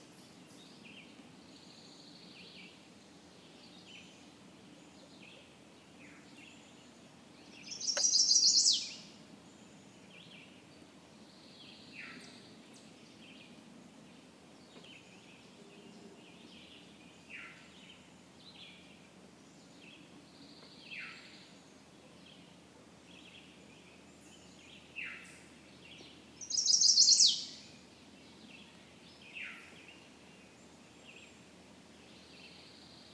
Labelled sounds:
Chestnut-sided Warbler (Setophaga pensylvanica)
- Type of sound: song